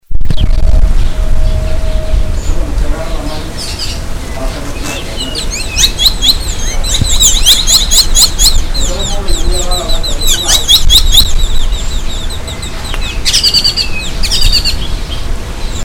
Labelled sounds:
Carib Grackle (Quiscalus lugubris)
- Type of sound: song
- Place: Cabo de la Vela (Guajira), Colombia
- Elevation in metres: 50
- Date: 2005-07-26 08:00